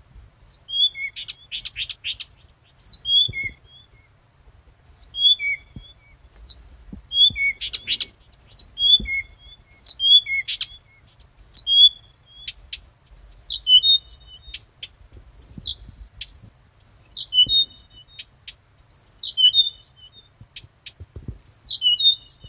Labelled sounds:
Blyth's Reed Warbler (Acrocephalus dumetorum)